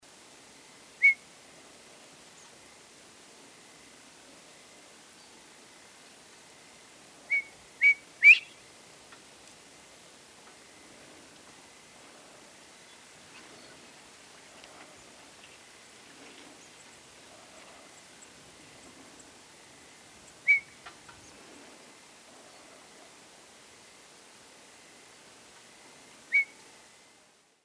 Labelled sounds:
Crested Bobwhite (Colinus cristatus)
- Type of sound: call, song
- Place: Roraima. RR-319, c.25km NE of Rio Uraricoera ferry, Brazil
- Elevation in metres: 75
- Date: 2001-07-10 15:30
- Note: Open dry grassland with a few scattered bushes